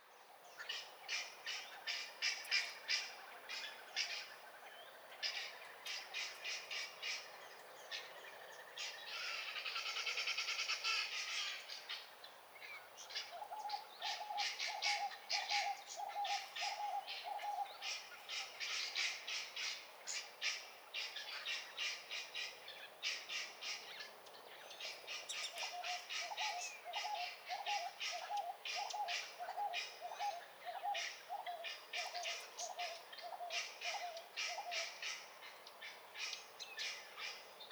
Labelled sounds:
Helmeted Guineafowl (Numida meleagris)
- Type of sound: call
- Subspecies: galeatus
- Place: Wassadou, Tambacounda, Senegal
- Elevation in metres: 10
- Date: 2018-12-23 07:30
- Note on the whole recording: Several birds calling; many juvs. in flock